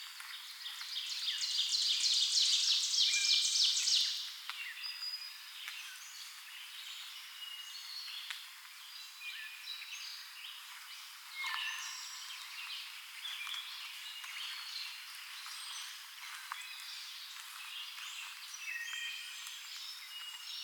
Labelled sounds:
Ovenbird (Seiurus aurocapilla)
- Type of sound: song
- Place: Hopewell Township, Mercer County, New Jersey, United States
- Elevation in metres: 40
- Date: 2022-05-27 08:30